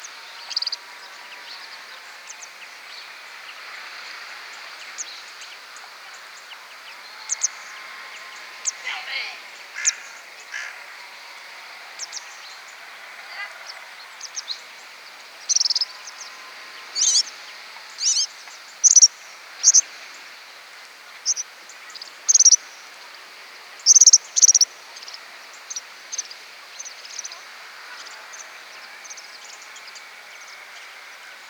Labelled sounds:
European Serin (Serinus serinus)
- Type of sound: flight call, various calls
- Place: Lège-Cap-Ferret, Gironde, Nouvelle-Aquitaine, France
- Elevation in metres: 10
- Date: 2019-10-22 09:00